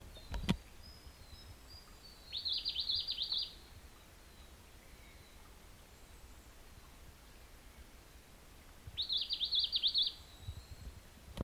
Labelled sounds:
Rufous-throated Wren-Babbler (Spelaeornis caudatus)
- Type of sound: song
- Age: adult
- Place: Lava, Darjeeling, West Bengal, India
- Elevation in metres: 1800
- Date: 2020-03-11 07:30